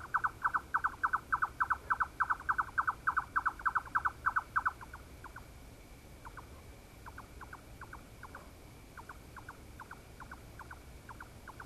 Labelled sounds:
Red-necked Nightjar (Caprimulgus ruficollis)